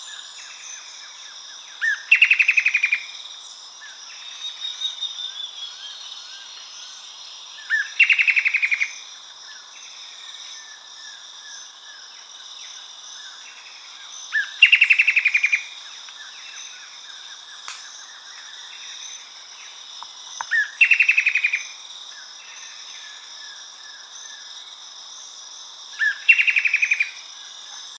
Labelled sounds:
Blackish Antbird (Cercomacroides nigrescens)
- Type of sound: song